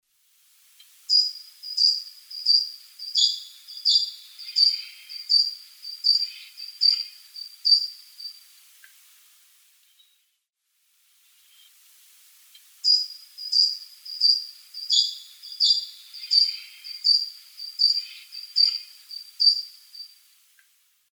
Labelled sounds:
Chestnut-naped Antpitta (Grallaria nuchalis)
- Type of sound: song
- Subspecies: nuchalis
- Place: Napo: Baeza (antennas), Ecuador
- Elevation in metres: 2040
- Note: Moore et al. 2013: Bird Sounds of Ecuador DVD Looped one time